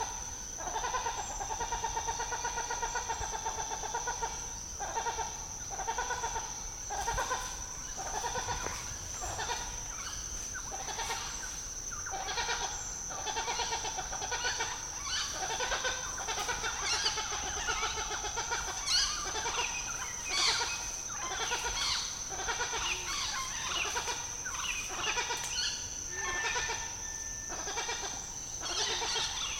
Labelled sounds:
Sumba Green Pigeon (Treron teysmannii)
- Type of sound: call
- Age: adult
- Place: Wanggameti National Park, East Sumba, Indonesia
- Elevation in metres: 950
- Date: 2019-08-08 15:00